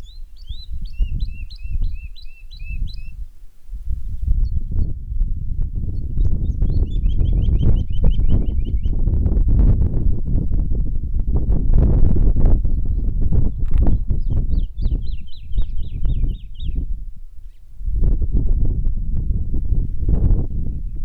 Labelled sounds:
Woodlark (Lullula arborea)
- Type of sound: song